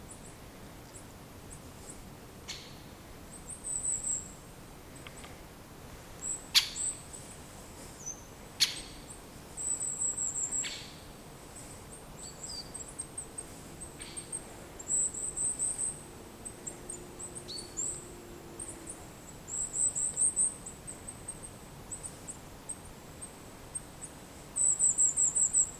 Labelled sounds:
Coal Tit (Periparus ater)
- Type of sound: call
- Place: Älvkarleby Municipality, Uppsala County, Sweden
- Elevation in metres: 0
- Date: 2014-10-04 12:00